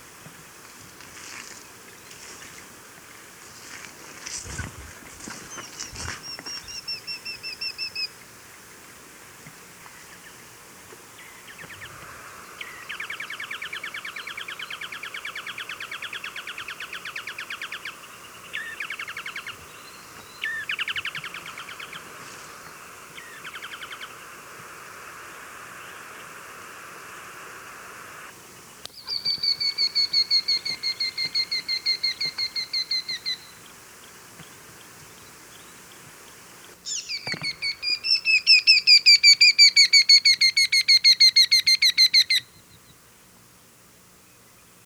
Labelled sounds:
Paramo Tapaculo (Scytalopus opacus)